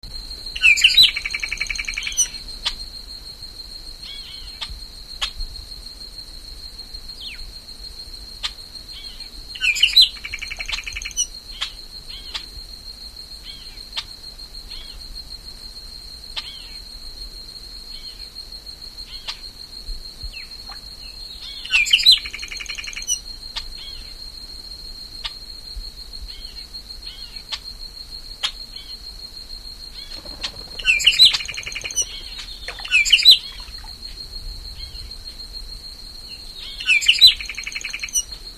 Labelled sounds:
Scarlet-headed Blackbird (Amblyramphus holosericeus)
- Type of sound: song
- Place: El Bagual Ecological Reserve, Formosa, Argentina
- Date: 1997-06-19